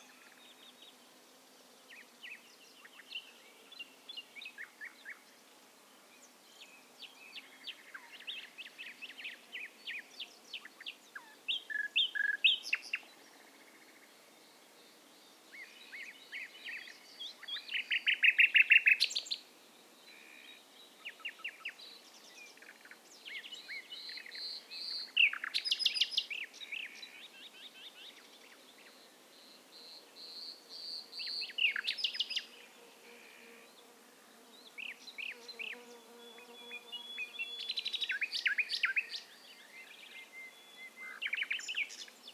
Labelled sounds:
Common Nightingale (Luscinia megarhynchos)
- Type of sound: song